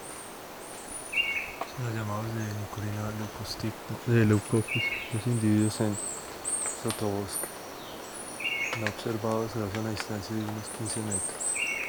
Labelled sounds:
Grey-breasted Wood Wren (Henicorhina leucophrys)
- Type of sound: call